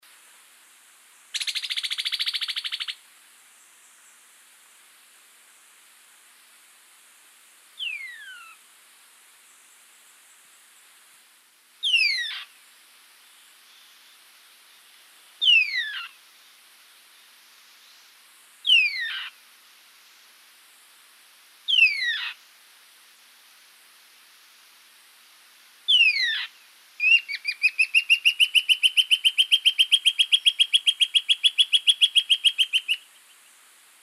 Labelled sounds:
Silvered Antbird (Sclateria naevia)
- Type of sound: alarm call, call, song
- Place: Rio Curiaú, Macapá, Amapá, Brazil
- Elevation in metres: 15
- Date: 1996-11-18 7:00
- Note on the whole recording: DCB 124-10, natural and after play-back